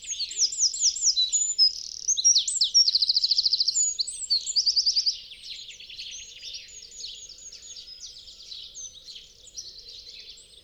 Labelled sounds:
Eurasian Wren (Troglodytes troglodytes)
- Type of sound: song
- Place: Ryedale District (near Helperthorpe), North Yorkshire, England, United Kingdom
- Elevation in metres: 80
- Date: 2015-04-28 05:17